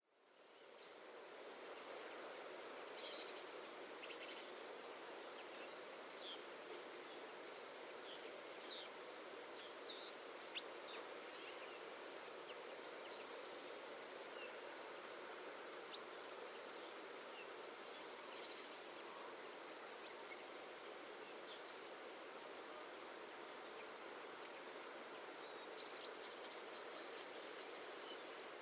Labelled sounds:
Dunnock (Prunella modularis)
- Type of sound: call, flight call
- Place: Hällögern; Västerbotten, Sweden
- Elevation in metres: 0
- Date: 2021-06-26 07:30